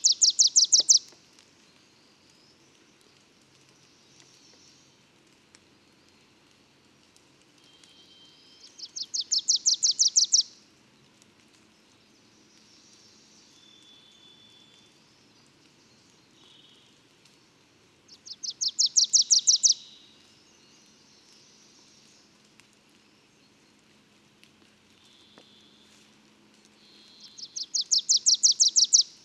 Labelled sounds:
Wilson's Warbler (Cardellina pusilla)
- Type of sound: song